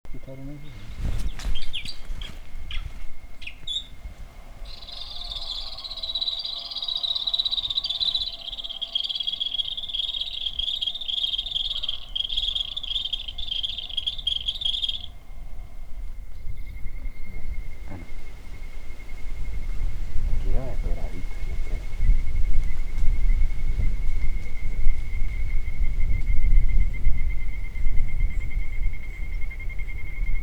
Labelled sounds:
Bogota Rail (Rallus semiplumbeus)
- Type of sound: song
- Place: Laguna Las Coloradas, Gachantivá, Boyacá, Colombia
- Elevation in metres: 2400
- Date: 2018-11-23 14:00